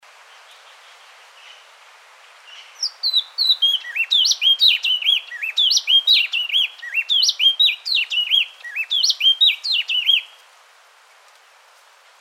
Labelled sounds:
Fawn-breasted Wren (Cantorchilus guarayanus)
- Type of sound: song
- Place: La Habana, El Cutal, Beni dept., Bolivia
- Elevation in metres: 150
- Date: 2009-09-11 10:00
- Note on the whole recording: Response to playback from a pair perched about 3m up in vine tangles just inside evergreen gallery forest